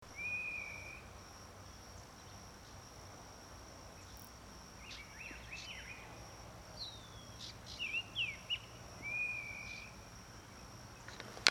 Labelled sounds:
Ocellated Quail (Cyrtonyx ocellatus)
- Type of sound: song
- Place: Vieja Carretera a Támara, Departamento de Francisco Morazán, Honduras
- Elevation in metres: 1500
- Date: 2017-06-24 06:30